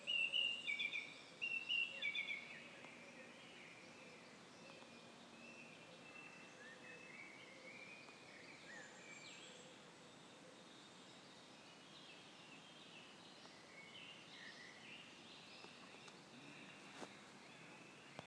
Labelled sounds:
Song Thrush (Turdus philomelos)
- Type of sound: song